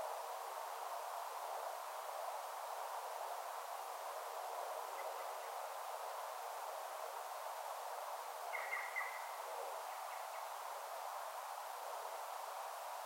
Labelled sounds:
European Green Woodpecker (Picus viridis)